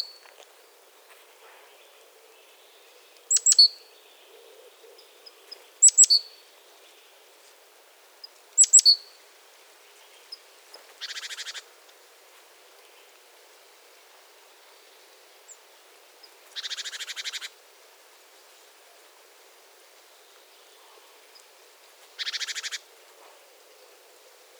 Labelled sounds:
Great Tit (Parus major)
- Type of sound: call